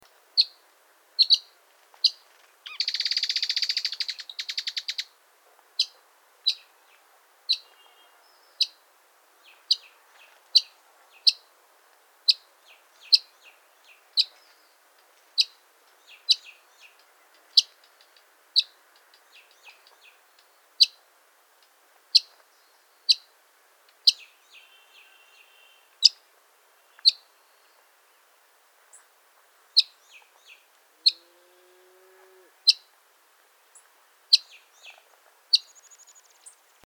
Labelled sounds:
Great Spinetail (Synallaxis hypochondriaca)
- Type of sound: call
- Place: NW of San Marcos, Cajamarca, Peru
- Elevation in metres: 2500
- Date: 2010-01-15 13:40
- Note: people walking in the background in the middle of the cut